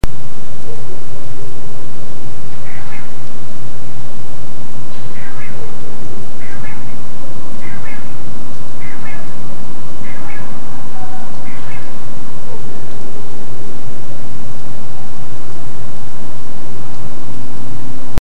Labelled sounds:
Common Quail (Coturnix coturnix)
- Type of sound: nocturnal flight call
- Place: Daarle, Hellendoorn, Overijssel, Netherlands
- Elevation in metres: 10
- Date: 2021-05-29 02:00